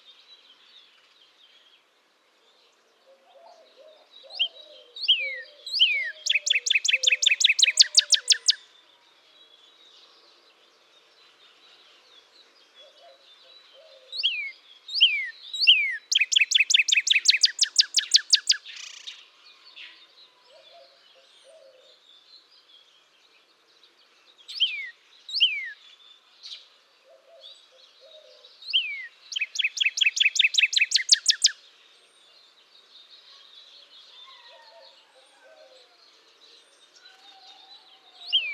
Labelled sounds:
Northern Cardinal (Cardinalis cardinalis)
- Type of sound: song